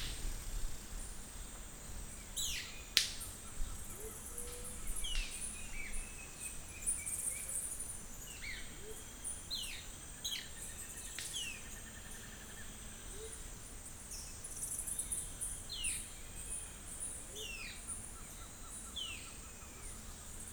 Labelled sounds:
Golden-collared Manakin (Manacus vitellinus)
- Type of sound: song